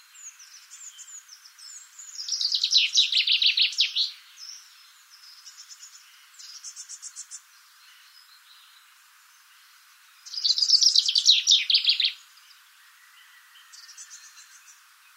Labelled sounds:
Common Chaffinch (Fringilla coelebs)
- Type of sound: song